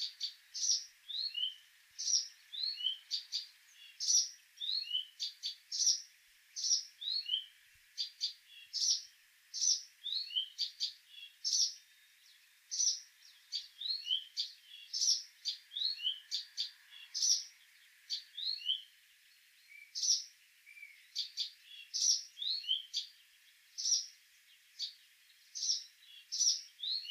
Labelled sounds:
Blyth's Reed Warbler (Acrocephalus dumetorum)
- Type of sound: song